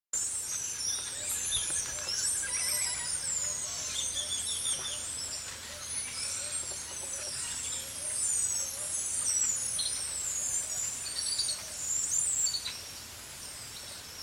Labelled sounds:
Bronzed Cowbird (Molothrus aeneus)
- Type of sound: call
- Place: Zamorano Campus, San Antonio de Oriente, Francisco Morazan, Honduras
- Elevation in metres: 800
- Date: 2016-10-30 09:30